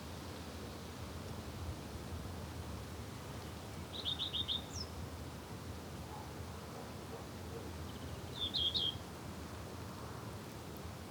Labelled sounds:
Common Redstart (Phoenicurus phoenicurus)
- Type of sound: song